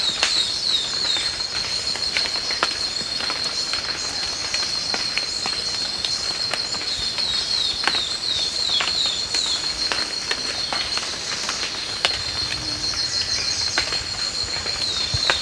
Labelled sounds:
Plain-winged Antwren (Myrmotherula behni)